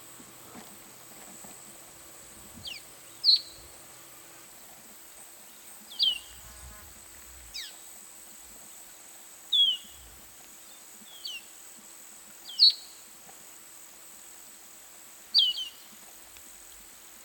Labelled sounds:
Plumbeous Seedeater (Sporophila plumbea)
- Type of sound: song